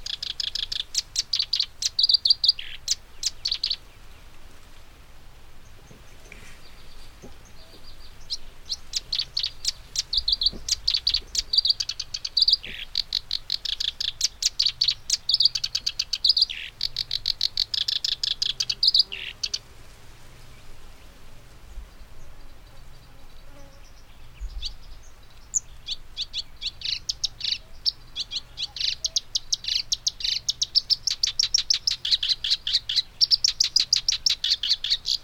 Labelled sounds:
Black-browed Reed Warbler (Acrocephalus bistrigiceps)
- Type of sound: song